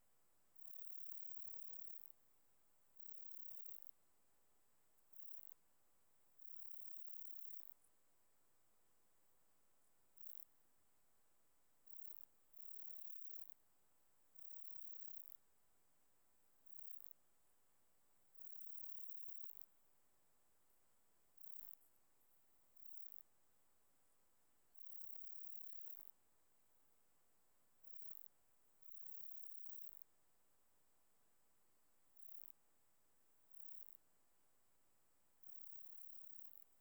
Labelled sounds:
Iberian Bush-cricket (Platycleis iberica)
- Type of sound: calling song